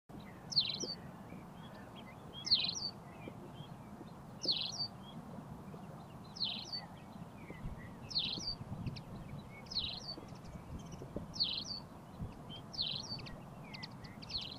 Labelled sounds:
Tawny Pipit (Anthus campestris)
- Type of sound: song
- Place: Oder-Spree (near Spreenhagen), Brandenburg, Germany
- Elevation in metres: 40
- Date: 2016-07-03 06:47